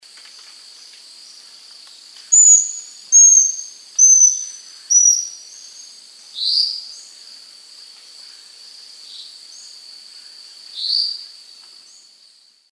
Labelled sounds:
Saw-billed Hermit (Ramphodon naevius)
- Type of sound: flight call
- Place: Ubatuba, SP. Folha Seca, Brazil
- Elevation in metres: 30
- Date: 1997-05-29 06:40
- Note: Humid forest on the foothills of the coastal escarpment. This is Call A in our DVD-ROM 'Birds of Brazil'